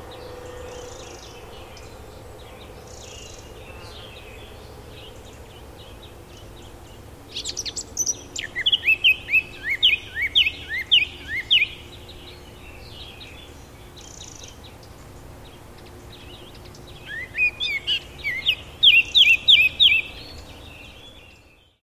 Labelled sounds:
Eurasian Blackcap (Sylvia atricapilla)
- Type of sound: song